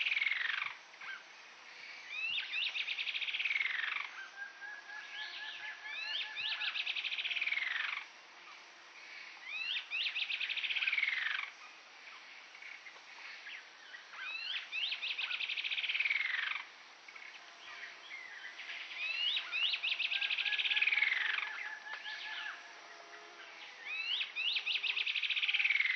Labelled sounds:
Bluish-slate Antshrike (Thamnomanes schistogynus)